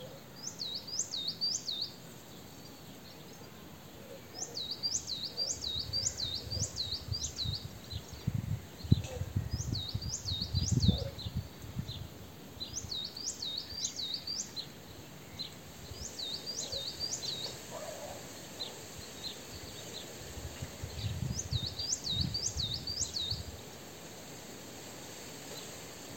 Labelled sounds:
Coal Tit (Periparus ater)
- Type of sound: song